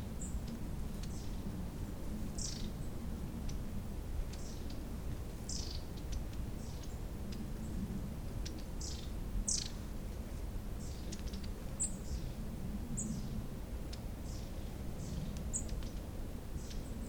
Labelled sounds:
Long-tailed Tit (Aegithalos caudatus)
- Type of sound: call